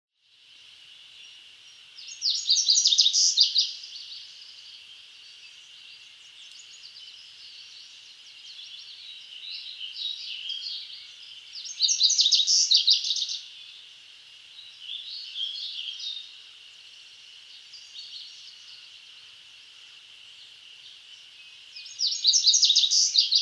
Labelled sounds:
Lazuli Bunting (Passerina amoena)
- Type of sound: song
- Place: Cherry Springs Natural Area, Caribou National Forest (near Pocatello), Idaho, United States
- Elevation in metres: 1500
- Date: 2011-06-06 06:42